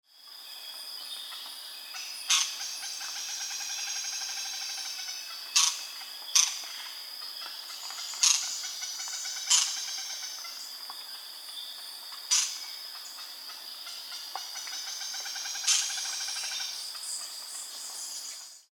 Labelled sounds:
Lineated Foliage-gleaner (Syndactyla subalaris)
- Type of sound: call, song
- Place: Reserva Las Tangaras, Mindo, Pichincha, Ecuador
- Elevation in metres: 1400
- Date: 2013-12-15 17:38